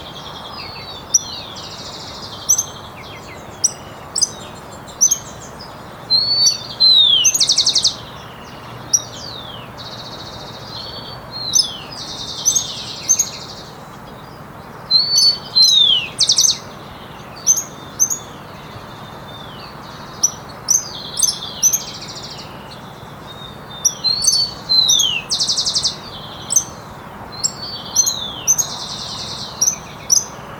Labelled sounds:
Cattle Tyrant (Machetornis rixosa)
- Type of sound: song